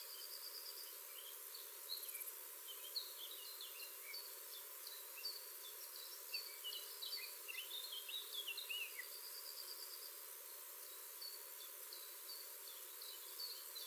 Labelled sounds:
Eurasian Blackcap (Sylvia atricapilla)
- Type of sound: song